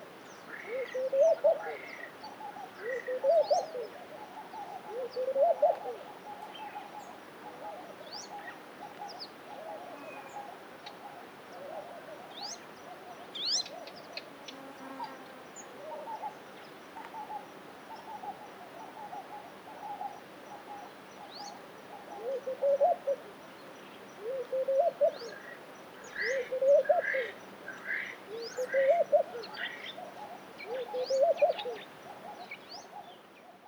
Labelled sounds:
Laughing Dove (Spilopelia senegalensis)
- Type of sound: song